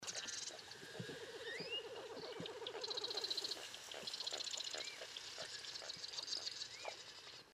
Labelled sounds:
Pied-billed Grebe (Podilymbus podiceps)
- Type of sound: call
- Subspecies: podiceps
- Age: adult
- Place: Bear River Migratory Bird Refuge, Box Elder County, UT, United States
- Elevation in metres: 1300
- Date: 2018-06-15 05:45
- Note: pair contact call (Pieplow: Chatter Duet)